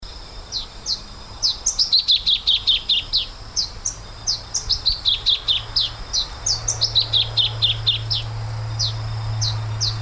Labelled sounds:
Southern Yellowthroat (Geothlypis velata)
- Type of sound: song
- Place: Marsh, Rio Km 119, Campo Mourão, Paraná State, Brazil
- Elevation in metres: 630
- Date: 2010-08-19 8:42